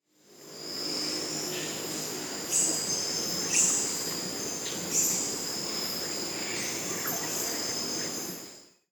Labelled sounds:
Red-flanked Lorikeet (Hypocharmosyna placentis)
- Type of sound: flight call
- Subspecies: intensior
- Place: Weda, Central Halmahera, North Maluku, Indonesia
- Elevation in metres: 80
- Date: 2019-09-01 09:30